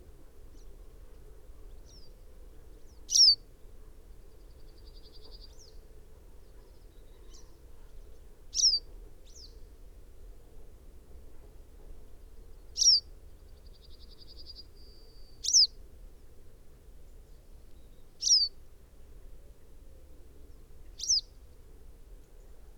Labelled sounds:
Western Yellow Wagtail (Motacilla flava)
- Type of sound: call, flight call
- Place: Ryedale District (near West Heslerton), North Yorkshire, England, United Kingdom
- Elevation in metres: 160
- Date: 2017-08-02 07:09
- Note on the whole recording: Yellow wagtail calls ... not filtered ... parabolic ... background noise ... birds nested in a potato field ... upto two adults and three fledglings present